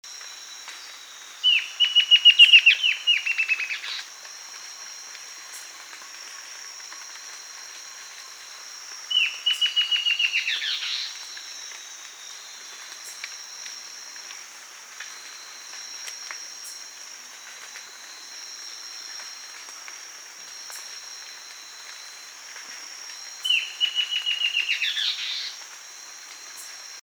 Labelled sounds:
Spix's Warbling Antbird (Hypocnemis striata)
- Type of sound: song
- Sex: female, male
- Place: Pousada Thaimaçu. Rio Cururu, Brazil
- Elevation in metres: 180
- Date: 2003-04-13 06:22
- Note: terra firme forest - natural song of a different pair, 200 m further along track fom the one recorded in XC252059